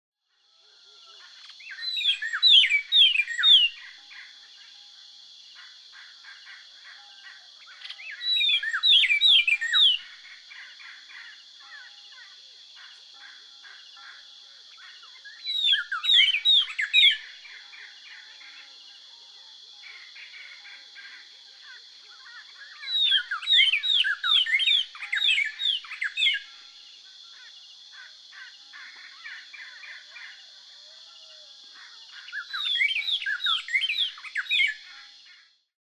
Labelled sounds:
White-browed Robin-Chat (Cossypha heuglini)
- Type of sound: song
- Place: Okavango river area, Rundu, Namibia
- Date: 2016-11-17 5:30